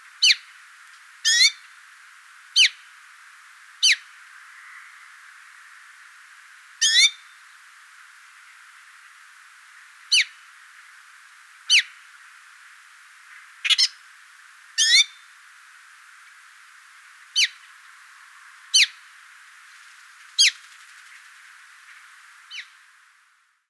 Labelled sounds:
Austral Blackbird (Curaeus curaeus)
- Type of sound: alarm call